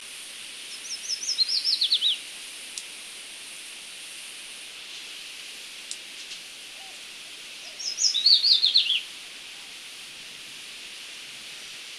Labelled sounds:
Mangrove Warbler (Setophaga petechia)
- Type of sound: song
- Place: Barra de Toro area, Tamaulipas 0 -, Mexico
- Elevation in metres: 100
- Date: 2000-06-09 12:00